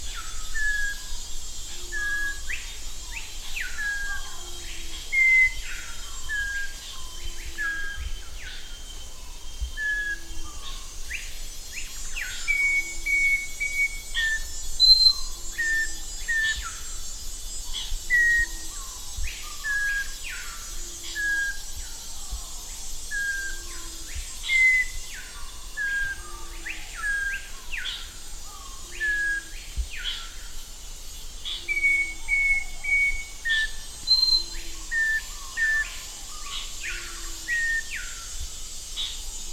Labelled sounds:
Southern Nightingale-Wren (Microcerculus marginatus)
- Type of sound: call, song
- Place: Ipiranga do Norte, Mato Grosso. Rio verde, Brazil
- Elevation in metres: 340
- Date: 2021-10-10 08:00